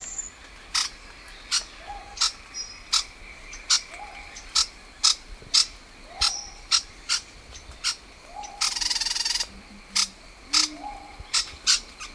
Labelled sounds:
Mountain Tailorbird (Phyllergates cucullatus)
- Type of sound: alarm call, song
- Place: North Taliabu, Kepulauan Sula, North Maluku, Indonesia
- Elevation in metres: 800
- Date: 2013-12-08 17:00